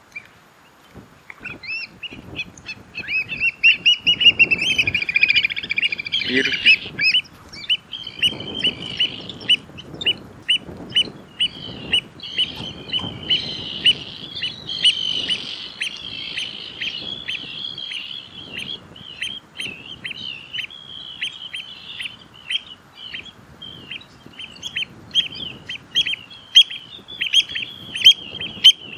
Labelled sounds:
American Oystercatcher (Haematopus palliatus)
- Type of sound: call, song
- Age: adult
- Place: Mostardas, Rio Grande do Sul, Brazil
- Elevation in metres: 10
- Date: 2021-11-10 9:38